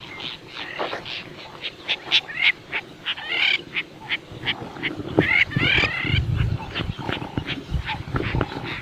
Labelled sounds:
Lilac-breasted Roller (Coracias caudatus)
- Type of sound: alarm call, flight call
- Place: Pilanesburg Reserve, South Africa
- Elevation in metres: 1100
- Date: 2014-04-05 09:00
- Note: During Game Walk in Pilanesburg Game Reserve